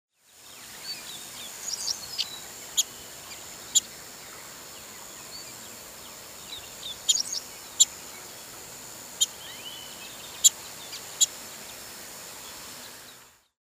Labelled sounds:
Dickcissel (Spiza americana)
- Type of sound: call
- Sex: female
- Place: south of Kingsville, Kleberg County, Texas, United States
- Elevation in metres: 10
- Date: 2015-05-15 10:03
- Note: squeaky call, female on fence